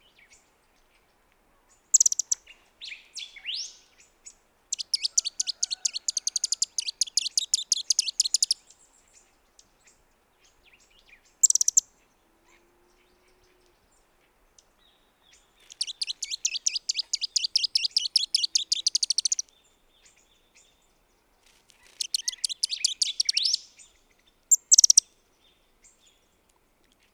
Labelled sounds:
White-bellied Tyrannulet (Serpophaga munda)
- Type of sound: call